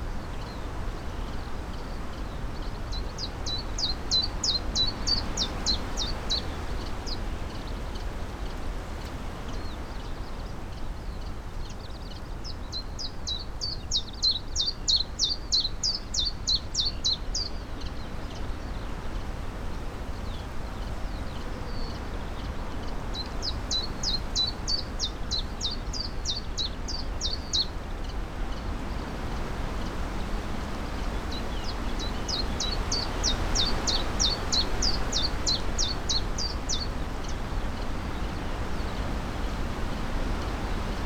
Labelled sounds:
Common Chiffchaff (Phylloscopus collybita)